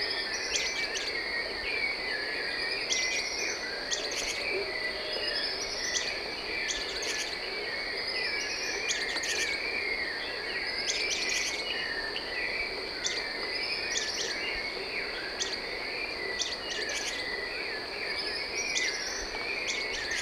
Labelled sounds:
Coopmans's Elaenia (Elaenia brachyptera)